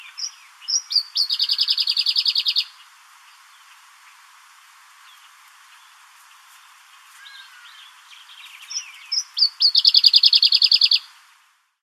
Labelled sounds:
Barratt's Warbler (Bradypterus barratti)
- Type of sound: song
- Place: Port Alfred, Eastern Cape, South Africa
- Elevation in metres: 0
- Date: 2015-05-07 15:47